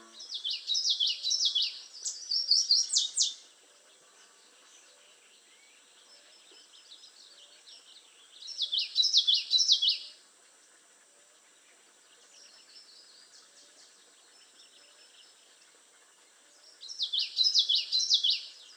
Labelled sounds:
American Yellow Warbler (Setophaga aestiva)
- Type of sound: song